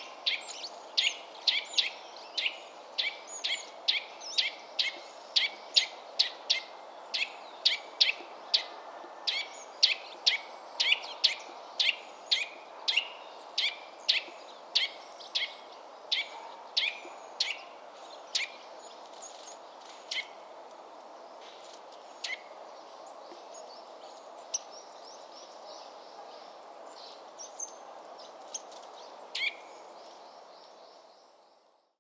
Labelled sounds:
Eurasian Nuthatch (Sitta europaea)